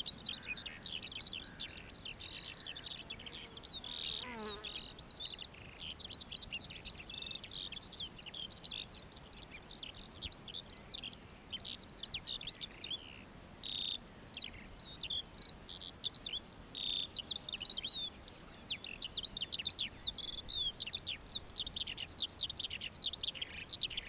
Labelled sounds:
Eurasian Skylark (Alauda arvensis)